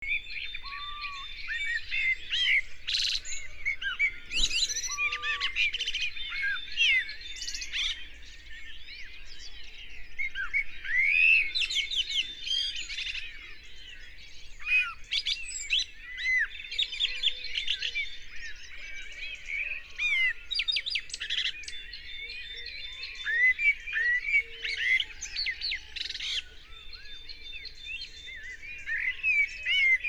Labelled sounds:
Common Blackbird (Turdus merula)
- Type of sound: song
- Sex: female
- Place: Tierra de Trujillo (near Trujillo), Cáceres, Extremadura, Spain
- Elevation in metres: 550
- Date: 2012-03-26 06:30